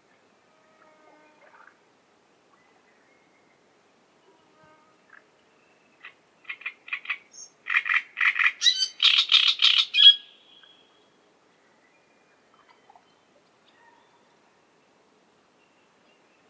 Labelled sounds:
Great Reed Warbler (Acrocephalus arundinaceus)
- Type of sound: song